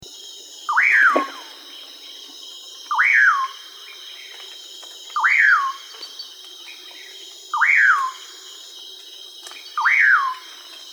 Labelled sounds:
Pauraque (Nyctidromus albicollis)
- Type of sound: song
- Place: Silves, Amazonas, Brazil
- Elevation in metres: 30
- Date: 2013-07-13 05:30